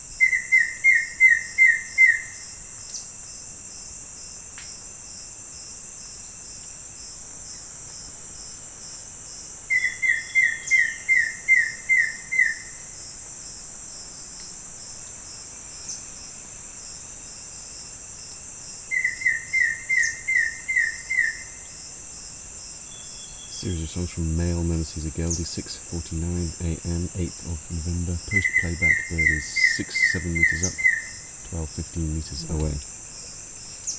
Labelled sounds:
Goeldi's Antbird (Percnostola goeldii)
- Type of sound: song